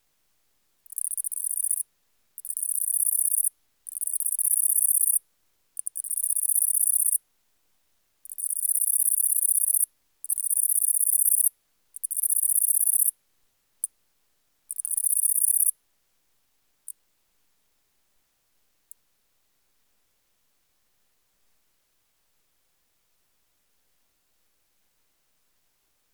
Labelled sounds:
Tenerife Green Bush-cricket (Calliphona koenigi)
- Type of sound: calling song
- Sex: male
- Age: adult
- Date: 2015-09-02
- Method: studio recording
- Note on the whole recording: original filename: Calliphonakoenigi2015_16 Calliphona08 M2 Plastik 10x10x10 23 leiser Gesang?.wav, in 10x10x10cm-cage; soft song?